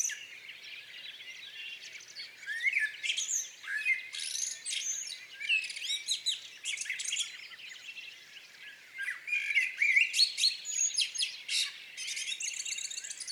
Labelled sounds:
Common Blackbird (Turdus merula)
- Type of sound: song